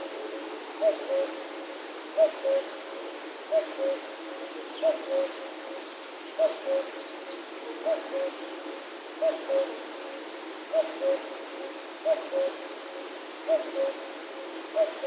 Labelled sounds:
Common Cuckoo (Cuculus canorus)
- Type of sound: song